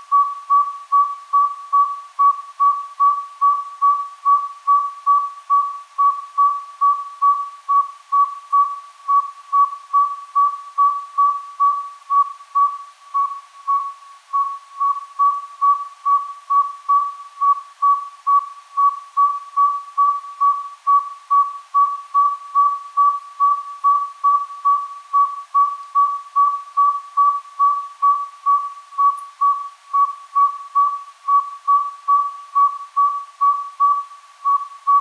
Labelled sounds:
Northern Saw-whet Owl (Aegolius acadicus)
- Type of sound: song